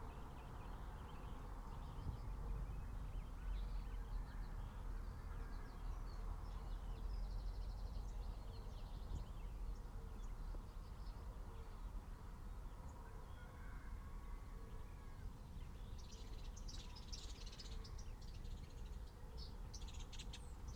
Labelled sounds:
Yellowhammer (Emberiza citrinella)
- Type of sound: call